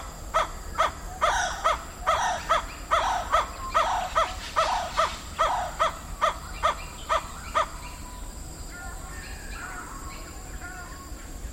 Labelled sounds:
Spangled Kookaburra (Dacelo tyro)